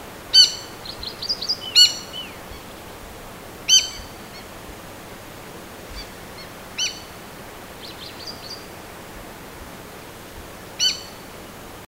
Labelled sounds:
River Lapwing (Vanellus duvaucelii)
- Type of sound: call